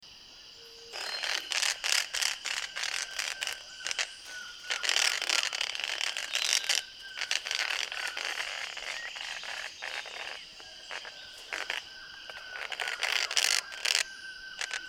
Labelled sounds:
Scarlet-banded Barbet (Capito wallacei)
- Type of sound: call
- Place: Cordillera Azul, San Martin, Peru
- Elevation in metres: 1600
- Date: 2012-11-19 09:50
- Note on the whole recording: Calls from the same pair of birds as in XC113159, given in response to playback of the same cut. When played to both birds would fly in to the canopy near me and give these calls upon landing. Later on they would quiet down, but when one flew to a new perch the other would soon follow, and they would call again when they had both landed in the same tree